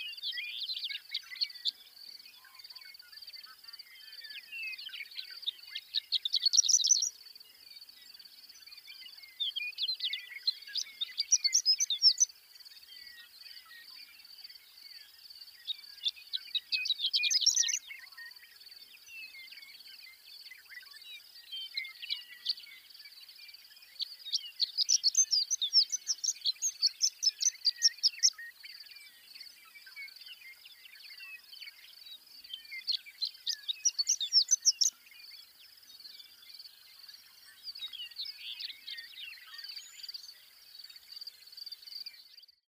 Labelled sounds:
Horned Lark (Eremophila alpestris)
- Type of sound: song